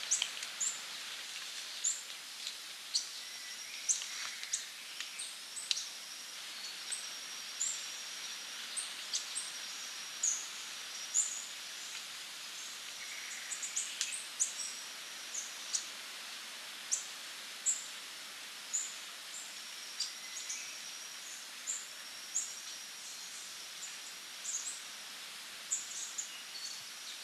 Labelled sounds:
Red-necked Tanager (Tangara cyanocephala)
- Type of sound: call